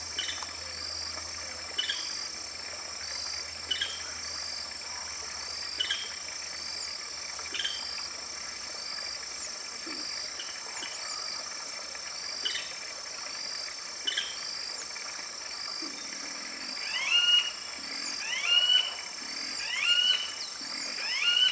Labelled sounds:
Blackish Rail (Pardirallus nigricans)
- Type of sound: song